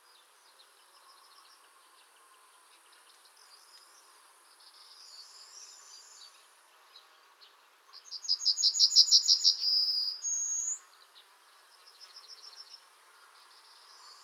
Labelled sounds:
Yellowhammer (Emberiza citrinella)
- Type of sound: song